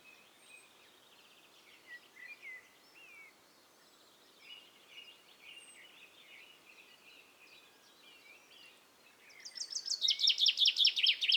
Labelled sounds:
Common Chaffinch (Fringilla coelebs)
- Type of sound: song